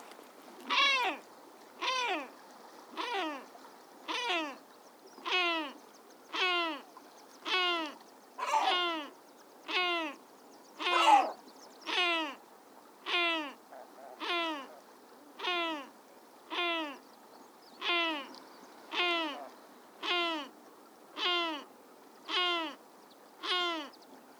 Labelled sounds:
Great Black-backed Gull (Larus marinus)
- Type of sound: alarm call, call
- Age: adult
- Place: Île du Loc'h, France
- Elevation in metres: 0
- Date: 2023-05-22 10:30
- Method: in the hand
- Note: nesting adult (population monitoring mission)